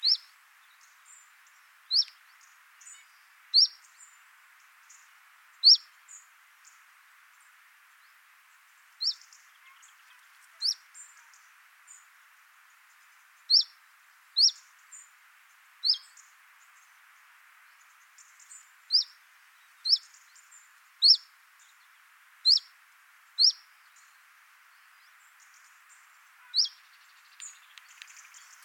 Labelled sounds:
Common Chiffchaff (Phylloscopus collybita)
- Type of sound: call
- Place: Ouessant, Finistère, Bretagne, France
- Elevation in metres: 20
- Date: 2017-10-22 10:00
- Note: Recording equipment : Olympus LS-12 + Sennheiser ME66 High pass filtering